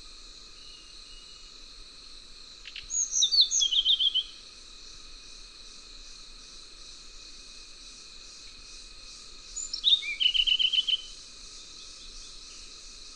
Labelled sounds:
Blue-throated Blue Flycatcher (Cyornis rubeculoides)
- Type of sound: song